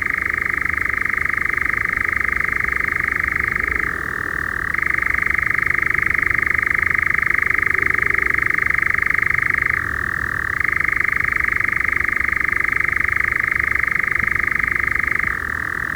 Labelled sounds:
European Nightjar (Caprimulgus europaeus)
- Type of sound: song